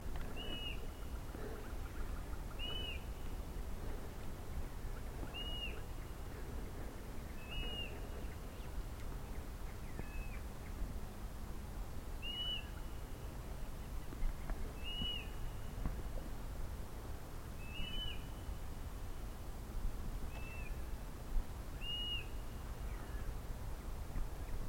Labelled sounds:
Streak-throated Bush Tyrant (Myiotheretes striaticollis)
- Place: Paramo Belmira, Colombia
- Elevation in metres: 3100
- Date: 2009-06-07 9:00